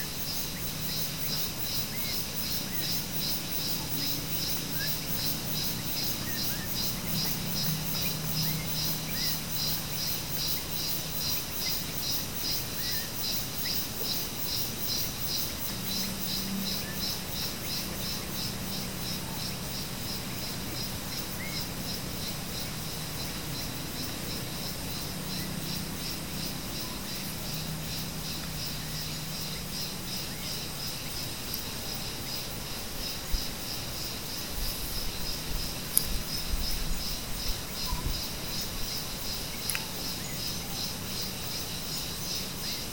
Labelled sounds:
Malayan Partridge (Arborophila campbelli)
- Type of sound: call